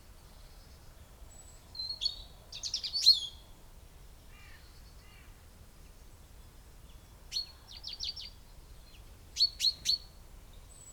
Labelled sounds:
European Robin (Erithacus rubecula)
- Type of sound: song
- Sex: male
- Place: Ryedale District (near West Lutton), North Yorkshire, England, United Kingdom
- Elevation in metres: 100
- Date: 2015-02-14 07:33
- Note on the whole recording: Robin song ... not filtered ... lavalier mics fixed to clothes pegs then clipped to twigs ... bird scarers